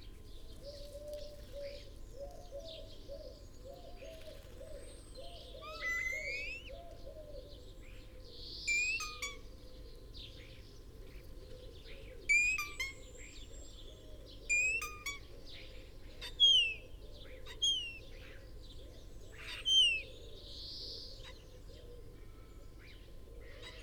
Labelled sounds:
Common Starling (Sturnus vulgaris)